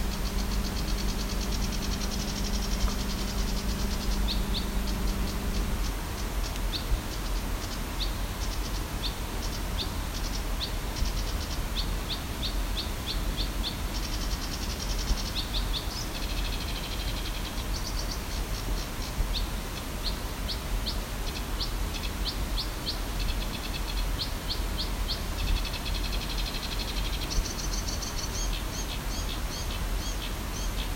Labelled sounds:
Sedge Warbler (Acrocephalus schoenobaenus)
- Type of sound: song